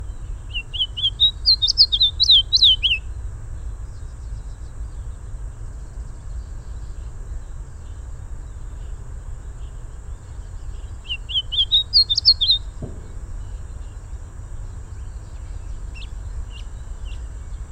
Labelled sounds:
House Finch (Haemorhous mexicanus)
- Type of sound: song
- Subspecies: mexicanus
- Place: Mx, Distrito Federal, Xochimilco, Mexico
- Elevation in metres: 2200
- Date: 2018-07-01 10:00